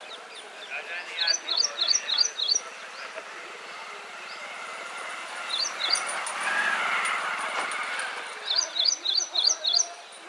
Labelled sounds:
Ashy Prinia (Prinia socialis)
- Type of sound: song
- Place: Sawai Madhopur, Bharatpur Division, Rajasthan, India
- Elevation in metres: 260
- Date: 2023-02-23 13:00